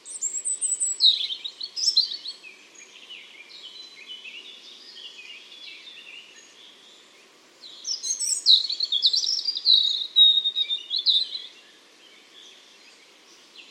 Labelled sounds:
European Robin (Erithacus rubecula)
- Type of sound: song